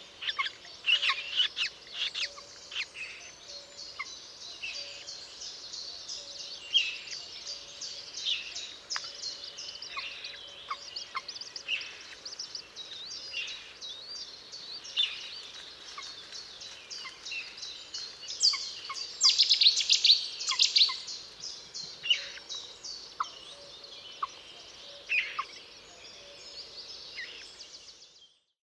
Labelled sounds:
Common Moorhen (Gallinula chloropus)
- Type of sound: call